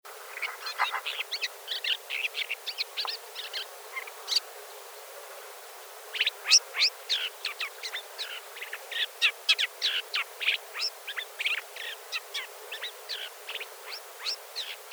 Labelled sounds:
Isabelline Shrike (Lanius isabellinus)
- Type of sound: call, song
- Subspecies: isabellinus
- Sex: male
- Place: Khongoryn Sand Dunes, Mongolia
- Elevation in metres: 1400
- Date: 2013-05-13 16:40